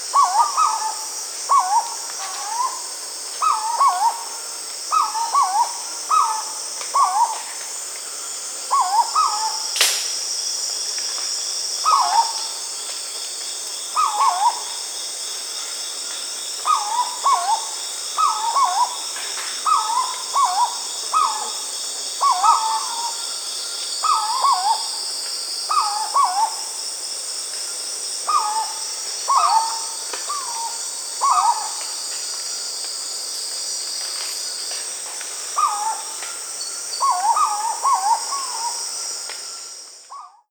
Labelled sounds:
Purple-throated Fruitcrow (Querula purpurata)
- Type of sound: song